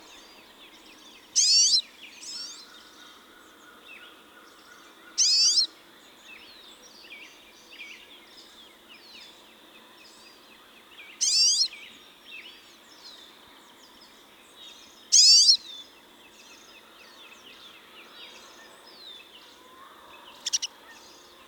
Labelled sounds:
Pine Siskin (Spinus pinus)
- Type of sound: call
- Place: Milwaukee River Floodplain Forest State Natural Area, Washington County, Wisconsin, United States
- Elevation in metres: 276
- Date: 2012-03-25 08:00